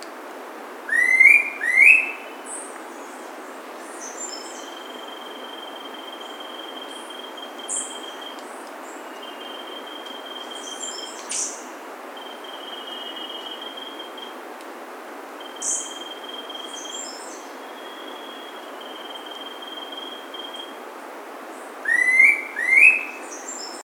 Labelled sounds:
Santa Marta Antpitta (Grallaria bangsi)
- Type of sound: song